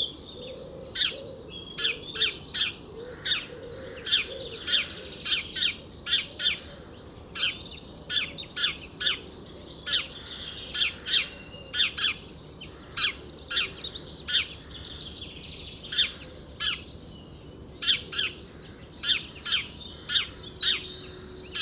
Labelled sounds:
House Sparrow (Passer domesticus)